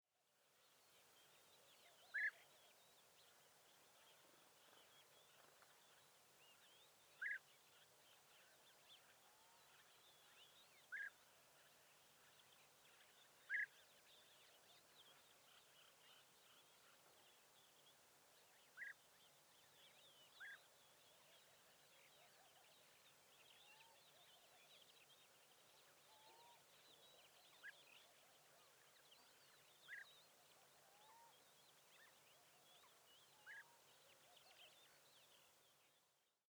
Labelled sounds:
European Bee-eater (Merops apiaster)
- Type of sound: flight call
- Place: Sukaity, Karmana tumani, Navoiy viloyati, Uzbekistan
- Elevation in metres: 320
- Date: 2021-05-06 06:15